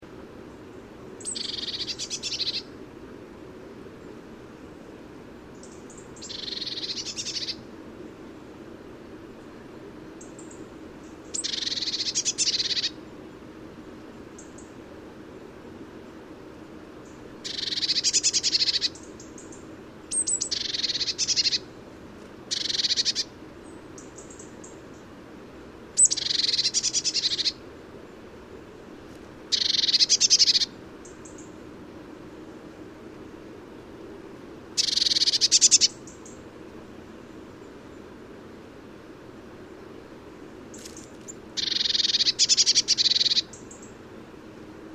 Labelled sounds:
Eurasian Blue Tit (Cyanistes caeruleus)
- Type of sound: call
- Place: Baix Llobregat (near Abrera), Barcelona, Catalunya, Spain
- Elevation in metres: 60
- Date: 2020-12-19 10:00